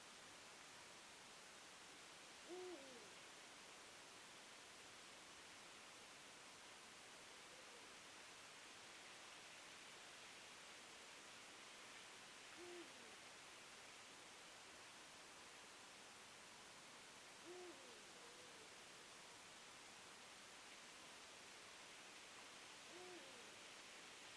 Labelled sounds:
Eurasian Eagle-Owl (Bubo bubo)
- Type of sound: flight call
- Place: Wilhelminaoord, Westerveld, Drenthe, Netherlands
- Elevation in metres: 10
- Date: 2022-08-27 04:57